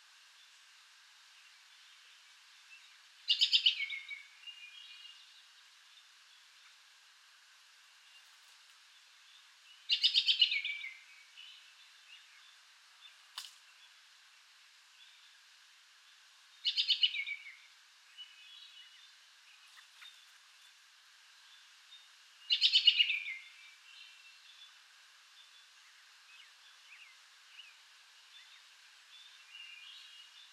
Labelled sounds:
American Robin (Turdus migratorius)
- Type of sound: call